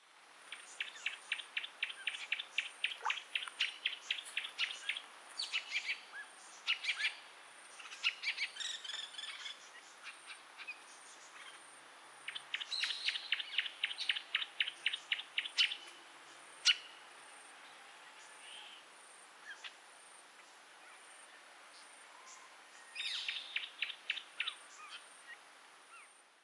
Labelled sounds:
Yellow-breasted Apalis (Apalis flavida)
- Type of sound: song
- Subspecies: caniceps
- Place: Le Firdou, Kolda, Casamance, Senegal
- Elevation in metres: 10
- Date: 2019-05-16 07:30